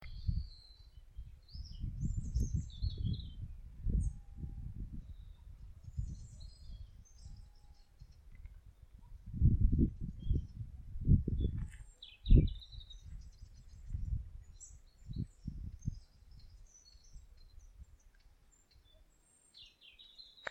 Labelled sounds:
European Robin (Erithacus rubecula)
- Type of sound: call, song
- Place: São João das Lampas, Sintra, Lisboa, Portugal
- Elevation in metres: 70
- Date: 2018-09-29 09:00
- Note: Filter was used. Bush and shrub habitat